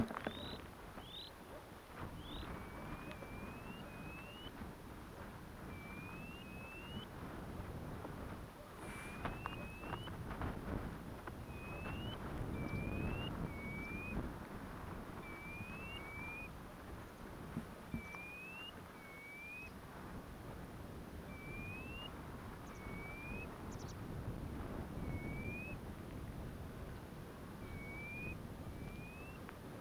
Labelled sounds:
Thick-billed Lark (Ramphocoris clotbey)
- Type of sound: call
- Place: Tagadilt Track, Boumalne Dades, Morocco
- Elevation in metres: 1600
- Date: 2022-02-24 11:00